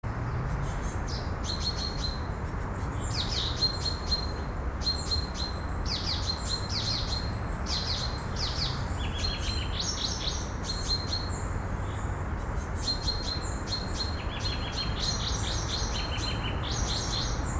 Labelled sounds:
Common Chaffinch (Fringilla coelebs)
- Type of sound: alarm call
- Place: Cheboksary, gorod Cheboksary, Chuvashia, Russian Federation
- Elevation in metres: 180
- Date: 2015-07-01 13:30